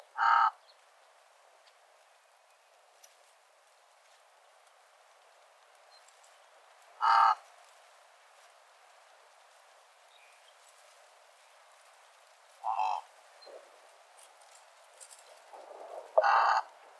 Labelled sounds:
Brown-necked Raven (Corvus ruficollis)
- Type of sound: call
- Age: adult
- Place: Sal Rei, Boa Vista, Cape Verde
- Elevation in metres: 20
- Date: 2024-01-22 13:24